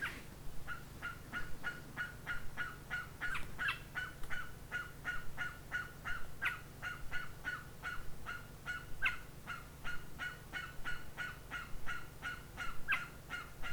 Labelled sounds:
Andean Guan (Penelope montagnii)